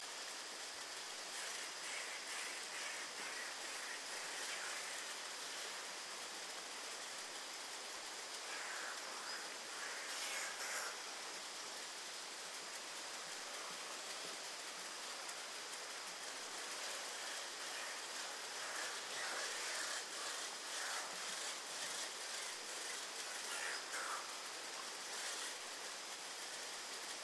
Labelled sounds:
Oilbird (Steatornis caripensis)
- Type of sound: call
- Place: Rio Claro, Doradal, Antioquia, Colombia
- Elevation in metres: 600
- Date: 2011-03-01 18:00
- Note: From entrance of cave just before leaving